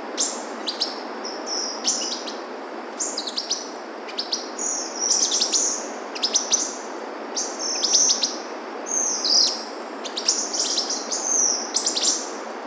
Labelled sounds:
Olive-green Tanager (Orthogonys chloricterus)